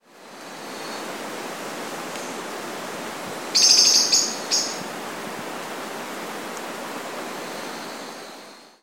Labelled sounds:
Rufous-breasted Leaftosser (Sclerurus scansor)
- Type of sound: alarm call
- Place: Serra do Mar State Park. Cunha, Brazil
- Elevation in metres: 1100
- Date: 2013-05-04 10:00